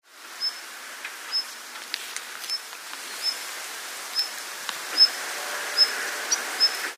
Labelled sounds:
Daurian Redstart (Phoenicurus auroreus)
- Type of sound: Call
- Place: Pratas Island, Taiwan
- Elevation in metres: 1
- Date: 2010-10-29 08:23
- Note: Calling in the bush, with Sony PCM-M10